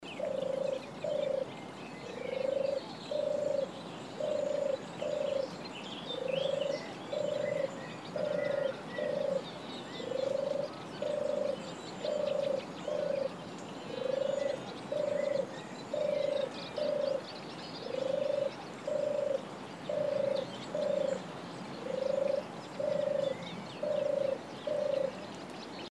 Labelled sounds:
European Turtle Dove (Streptopelia turtur)
- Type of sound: song
- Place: South Oxfordshire District (near Oddington), Oxfordshire, England, United Kingdom
- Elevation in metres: 60
- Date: 2015-05-18 11:00